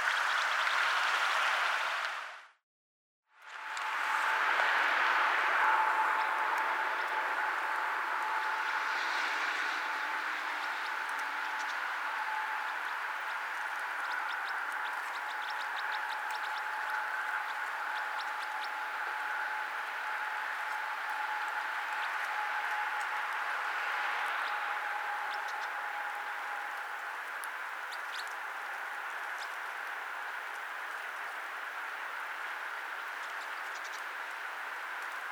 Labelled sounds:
Red Crossbill (Loxia curvirostra)
- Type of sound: call